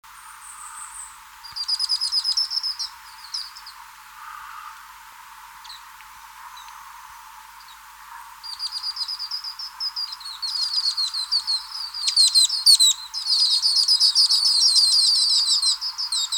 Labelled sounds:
Reunion Grey White-eye (Zosterops borbonicus)
- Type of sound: call
- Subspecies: borbonicus
- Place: above La Brule, Reunion, France
- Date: 1995-10-04
- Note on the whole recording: flock passing by